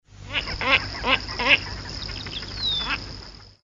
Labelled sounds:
White-faced Ibis (Plegadis chihi)
- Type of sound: call
- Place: Saladillo, Buenos Aires, Argentina